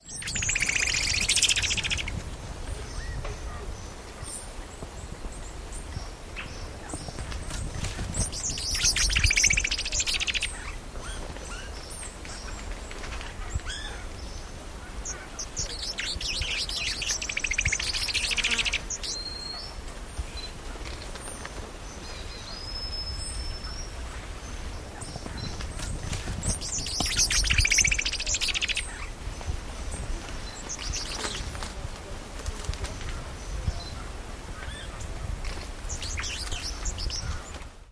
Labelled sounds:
Tepui Brushfinch (Atlapetes personatus)
- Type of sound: song
- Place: La Escalera, Bolívar, Venezuela
- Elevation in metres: 1400
- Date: 2010-11-20 00:00